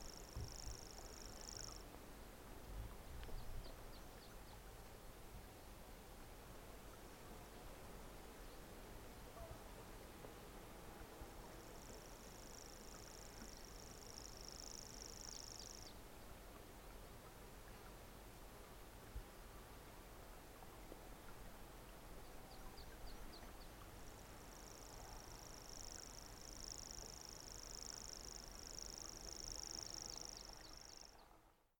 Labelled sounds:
Common Grasshopper Warbler (Locustella naevia)
- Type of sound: song